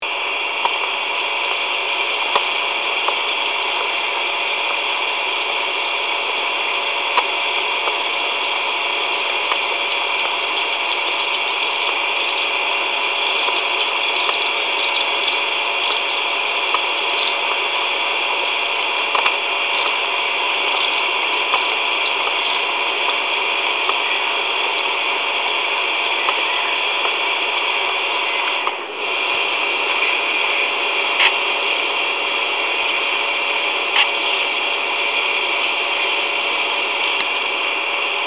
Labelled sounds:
Yellow-throated Fulvetta (Schoeniparus cinereus)
- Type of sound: song
- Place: Hponkanrazi Wildlife Sanctuary, Myanmar
- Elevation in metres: 1264
- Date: 2011-03-09